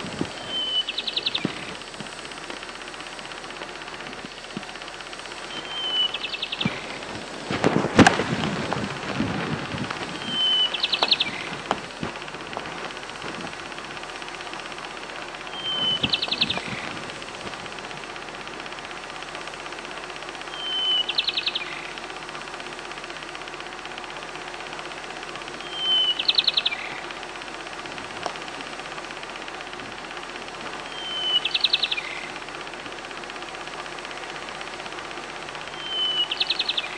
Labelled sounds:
African Rock Pipit (Anthus crenatus)
- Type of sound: song